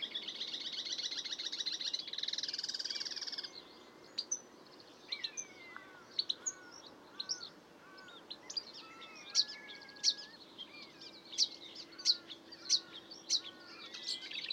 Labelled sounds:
Marsh Warbler (Acrocephalus palustris)
- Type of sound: song